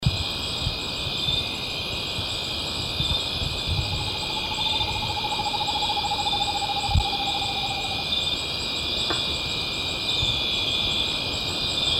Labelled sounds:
Foothill Screech Owl (Megascops roraimae)
- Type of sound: song
- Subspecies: napensis
- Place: Napo: 3 km NW Guagua Sumaco, Ecuador
- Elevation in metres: 1260
- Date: 2002-07-15 20:30